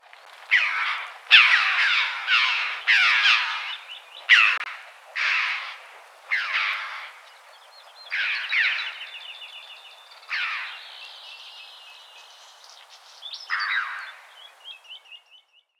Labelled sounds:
Red-billed Chough (Pyrrhocorax pyrrhocorax)
- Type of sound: call
- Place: Serranía de Ronda (near Parauta), Málaga, Andalucía, Spain
- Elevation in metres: 1300
- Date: 2016-03-25 08:30